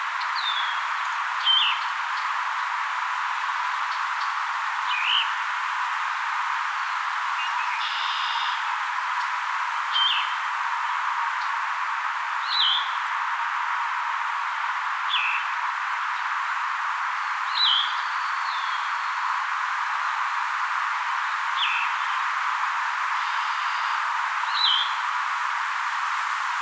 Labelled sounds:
Yellow-throated Vireo (Vireo flavifrons)
- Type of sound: song
- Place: Watchung Reservation (near Mountainside), Union County, New Jersey, United States
- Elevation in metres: 100
- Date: 2021-06-18 07:30